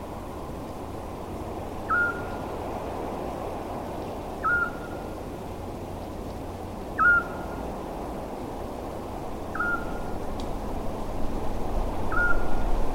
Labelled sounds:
Eurasian Scops Owl (Otus scops)
- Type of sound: song